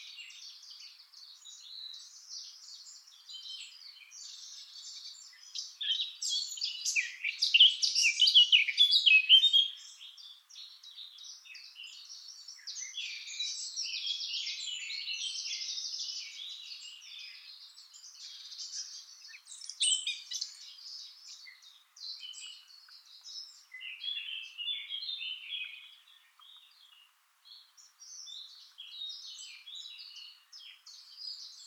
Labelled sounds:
Eurasian Blackcap (Sylvia atricapilla)
- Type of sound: song